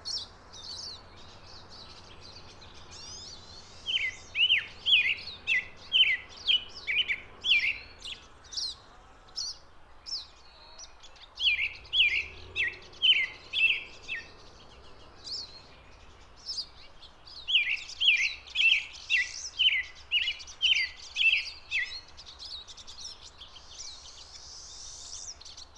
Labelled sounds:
American Robin (Turdus migratorius)
- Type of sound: song